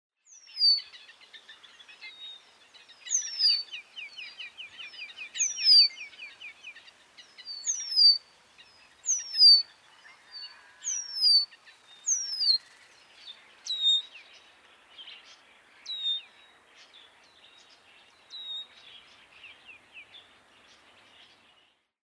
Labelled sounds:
Red-winged Blackbird (Agelaius phoeniceus)
- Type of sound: call, flight call
- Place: Jacumba Hot Springs, pond and marsh, San Diego County, California, United States
- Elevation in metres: 850
- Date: 2015-04-28 13:01
- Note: in tree by marsh, then in flight